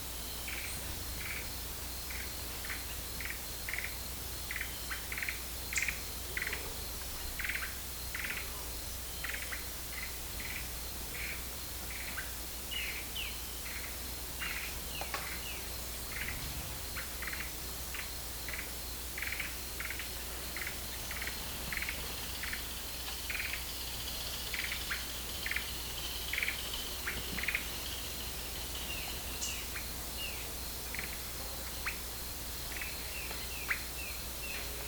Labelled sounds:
Grey-breasted Wood Wren (Henicorhina leucophrys)
- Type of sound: call